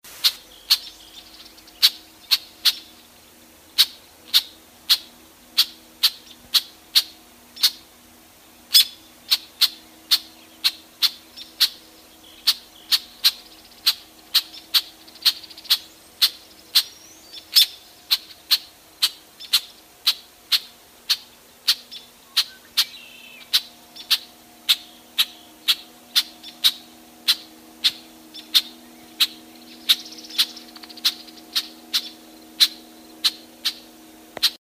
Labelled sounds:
Red-winged Blackbird (Agelaius phoeniceus)
- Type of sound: call
- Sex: male
- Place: Mason Valley Wildlife Management Area, Lyon County, Nevada, United States
- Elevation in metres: 1300
- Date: 2016-07-05 07:00
- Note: One of males from XC333636 about 10ft up in a large riparian willow thicket, near what appeared to be a small breeding colony. At about 0:09 and 0:17 gives a calls that sounds a lot like a Hairy Woodpecker. Amplified and high pass filter with Audacity